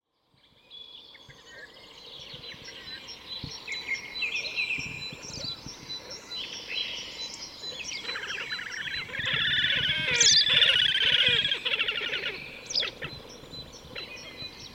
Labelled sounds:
Horned Grebe (Podiceps auritus)
- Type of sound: call, song
- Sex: female, male
- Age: adult
- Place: Sörmlandsleden etapp 4 - Tyresta by, Haninge Municipality, Stockholms län, Sweden
- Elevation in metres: 40
- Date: 2023-04-23 06:00
- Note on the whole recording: Pair in courtship display